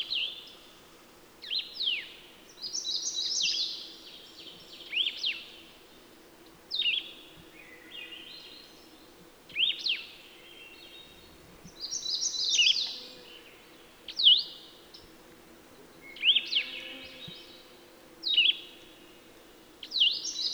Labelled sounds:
Blue-headed Vireo (Vireo solitarius)
- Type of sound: song